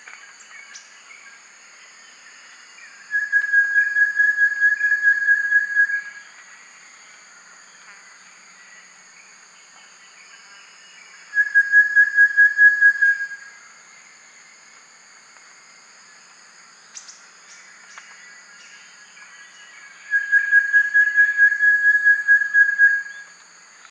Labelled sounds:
Greater Racket-tailed Drongo (Dicrurus paradiseus)
- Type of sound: song